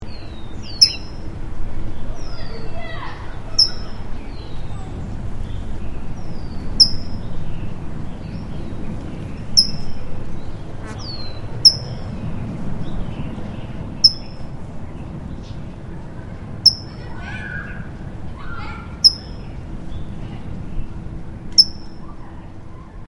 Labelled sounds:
California Towhee (Melozone crissalis)
- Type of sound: call
- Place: Huntington Library and Botanical Gardens, Los Angeles Cty., California, United States
- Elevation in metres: 200
- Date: 2012-06-29 12:48
- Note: Extremely loud chips from a close bird on the ground under some evergreens